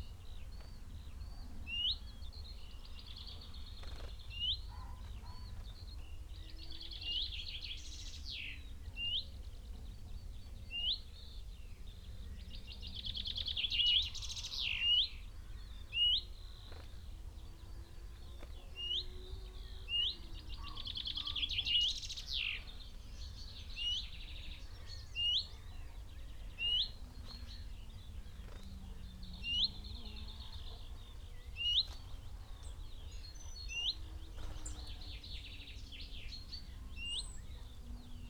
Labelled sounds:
Willow Warbler (Phylloscopus trochilus)